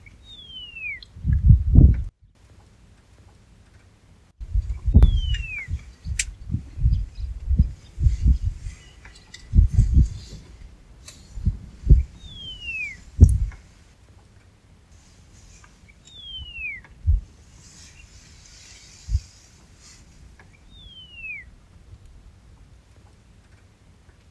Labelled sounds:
Karoo Long-billed Lark (Certhilauda subcoronata)
- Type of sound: call
- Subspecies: bradshawi
- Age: adult
- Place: Poffader-Aggenys area, Namakwa, Northern Cape, South Africa
- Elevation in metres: 1000
- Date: 2020-10-29 10:20